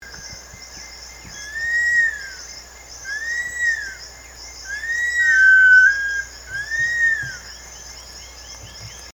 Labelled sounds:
Long-billed Woodcreeper (Nasica longirostris)
- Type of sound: song
- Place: Cristalino Jungle Lodge, Alta Floresta, Mato Grosso, Brazil
- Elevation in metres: 260
- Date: 2018-11-04 06:00
- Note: About 60ft away near edge of Cristalino River